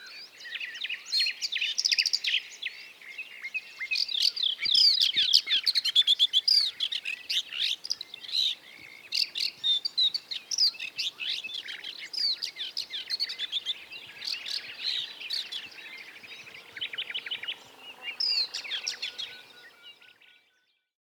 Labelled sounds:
Common Whitethroat (Curruca communis)